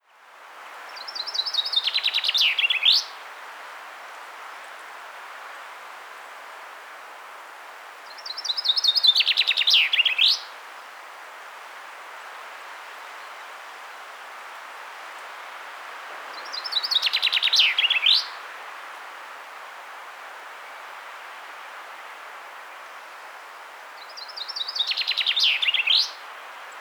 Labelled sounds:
Common Chaffinch (Fringilla coelebs)
- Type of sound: song
- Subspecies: maderensis
- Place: Madeira, Madeira, Portugal
- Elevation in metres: 1400
- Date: 2016-05-02 12:30
- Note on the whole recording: Same bird as XC316400. High-pass filtered (1500Hz, 12dB)